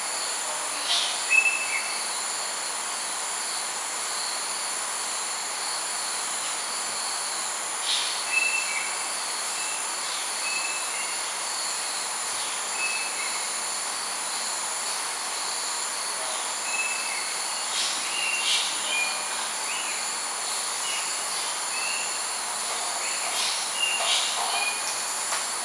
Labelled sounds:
Black Drongo (Dicrurus macrocercus)
- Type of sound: song
- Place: Luodong, Taiwan
- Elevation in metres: 20
- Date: 2020-06-21 03:30